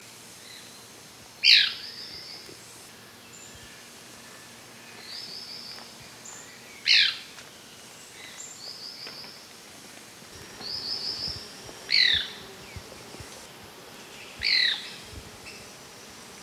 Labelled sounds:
White-bearded Manakin (Manacus manacus)
- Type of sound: call
- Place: El Pauji road, Bolivar, Venezuela
- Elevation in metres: 750
- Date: 2002-07-31 08:00
- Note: ID certainty 100%. (Archiv. tape 156 side B track 18 seq. B)